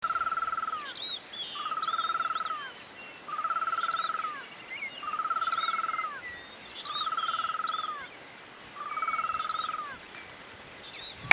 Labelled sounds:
Ash-throated Crake (Mustelirallus albicollis)
- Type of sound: alarm call
- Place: Porto Estrela, Mato Grosso, Brazil
- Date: 2017-09-01 05:30
- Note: Mustelirallus albicollis in brazil